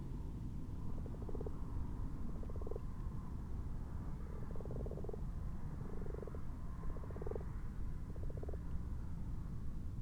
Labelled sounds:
Common Frog (Rana temporaria)
- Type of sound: advertisement call